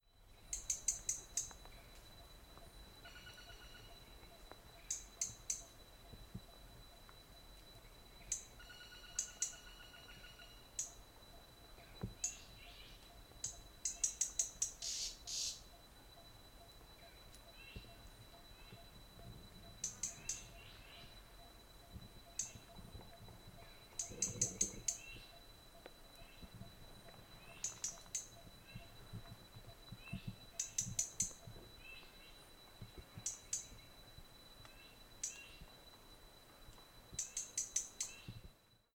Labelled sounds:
Hainan Blue Flycatcher (Cyornis hainanus)
- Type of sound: call
- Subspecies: hainanus
- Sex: female
- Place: Cat Tien National Park - Trail to Crocodile Lake, Vietnam
- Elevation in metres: 170
- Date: 2019-12-27 14:00
- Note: Calls of female seen well in understory and then a little higher close to trail